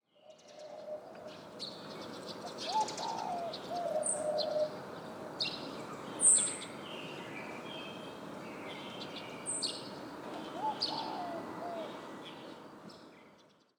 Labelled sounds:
Pale Thrush (Turdus pallidus)
- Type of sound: call
- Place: Tianlin Community, Shanghai, China
- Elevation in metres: 10
- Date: 2022-10-21 07:12